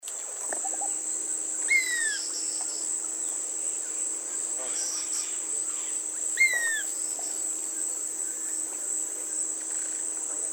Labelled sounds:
Swainson's Flycatcher (Myiarchus swainsoni)
- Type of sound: crepuscular song
- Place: Sacha Lodge, Sucumbios, Ecuador
- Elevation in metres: 240
- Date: 2015-02-18 18:00
- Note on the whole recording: Crepuscular song about 10 min after playback, so probably no longer responding to that, from a bird (same as in XC214538; probably the same individual as in XC214501) perched about 3m up in small tree in open arum-dominated cocha edge habitat. The fact that there are several territorial pairs around the lake at this time of year, combined with a recording of recently fledged birds from 2012 (XC94594; identified at the time as M. ferox) means that there are nesting M. swainsoni in Ecuador! Nearly all-dark mandible and lack of 'masked' effect suggest that these are phaeonotus of northern South America, not pelzelni or ferocior from southern South America